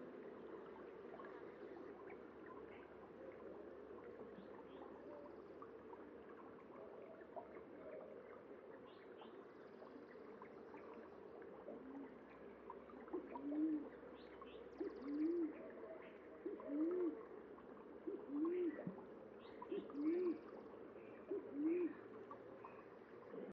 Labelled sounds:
Band-tailed Pigeon (Patagioenas fasciata)
- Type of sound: song